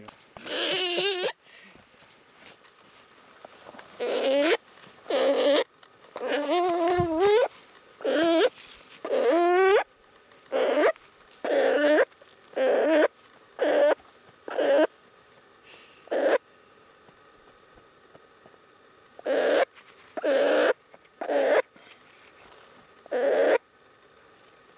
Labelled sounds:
Barau's Petrel (Pterodroma baraui)
- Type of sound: Stress call
- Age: juvenile
- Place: Trois-Bassins, Saint-Paul, France
- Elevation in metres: 2900
- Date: 2016-03-20 11:00
- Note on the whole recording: Calls given by a downy chick during handling. This recording was taken at a fairly large breeding colony of Barau's Petrel during routine fieldwork to band all chicks just prior to fledging